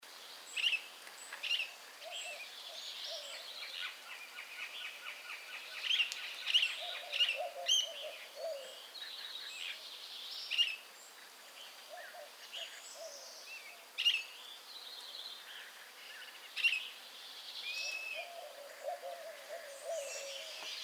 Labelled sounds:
Dusky-capped Flycatcher (Myiarchus tuberculifer)
- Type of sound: call
- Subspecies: olivascens
- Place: Arivaca Creek, Buenos Aires NWR, Pima County, Arizona, United States
- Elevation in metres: 1100
- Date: 2011-08-18 08:34
- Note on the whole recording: family group interaction calls